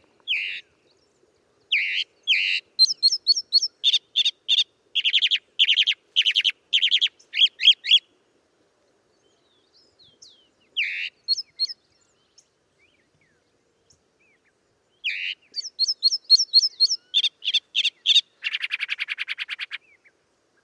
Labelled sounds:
Chalk-browed Mockingbird (Mimus saturninus)
- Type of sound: song